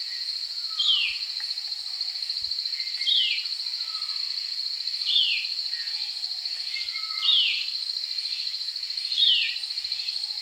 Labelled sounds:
White-winged Shrike-Tanager (Lanio versicolor)
- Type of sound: call